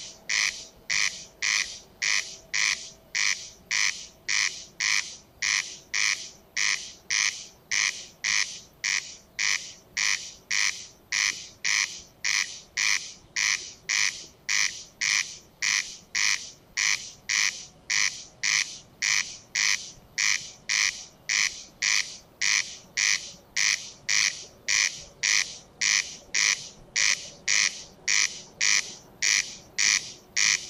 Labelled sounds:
Corn Crake (Crex crex)
- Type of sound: song